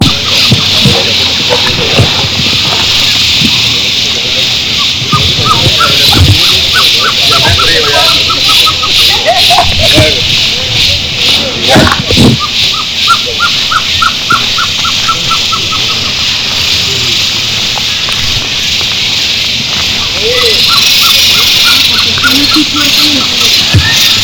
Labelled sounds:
Great Antshrike (Taraba major)
- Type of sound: song
- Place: Nuestra Señora del Rosario de Baruta (near Caracas), Baruta, Miranda, Venezuela
- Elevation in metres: 1000
- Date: 2023-06-04 09:00